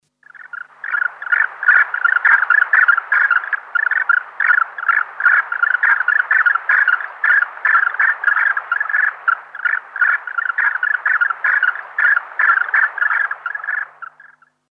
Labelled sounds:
Andean Goose (Chloephaga melanoptera)
- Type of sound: call
- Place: Chile Parque Nacional Lauca, I Region, Chile